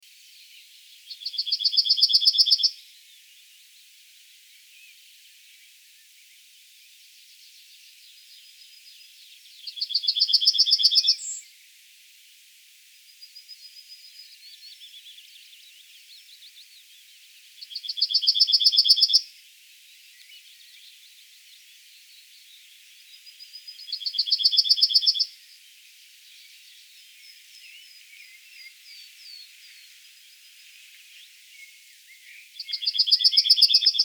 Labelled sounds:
Yellowhammer (Emberiza citrinella)
- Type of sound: song
- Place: Dwingelderveld, Drenthe, Netherlands
- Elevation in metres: 5
- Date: 2009-04-27